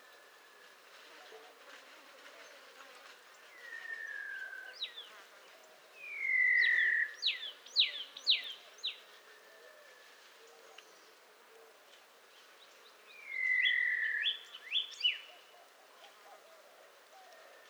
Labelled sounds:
Montezuma Quail (Cyrtonyx montezumae)
- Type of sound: duet